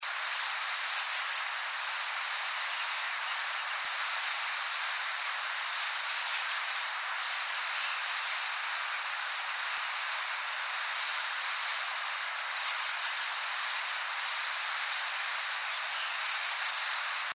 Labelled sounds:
Fulvous-headed Brushfinch (Atlapetes fulviceps)
- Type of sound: song
- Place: Tariquia, Los Pinos, Tarija, Bolivia
- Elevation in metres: 1700
- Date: 2005-01-18 6:21